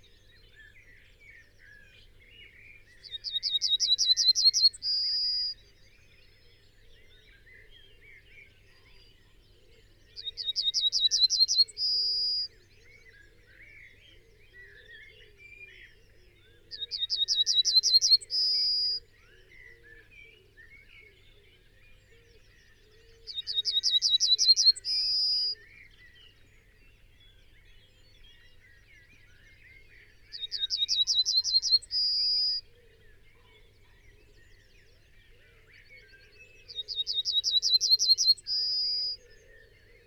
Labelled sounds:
Yellowhammer (Emberiza citrinella)
- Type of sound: song